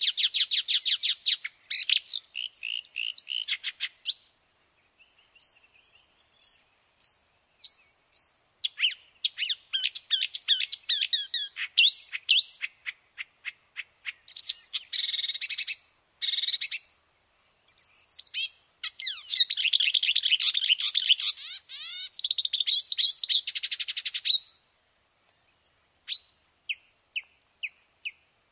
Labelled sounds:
Marsh Warbler (Acrocephalus palustris)